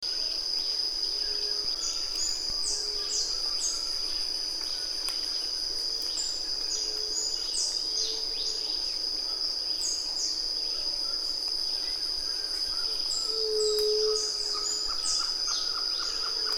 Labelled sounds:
Orange-headed Tanager (Thlypopsis sordida)
- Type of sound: song
- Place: Barra Bonita, São Paulo, Brazil
- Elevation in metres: 500
- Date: 2016-12-13 06:30